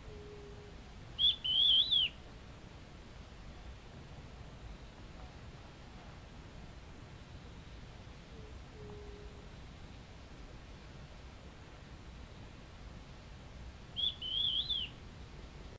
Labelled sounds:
Stripe-backed Antbird (Myrmorchilus strigilatus)
- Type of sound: song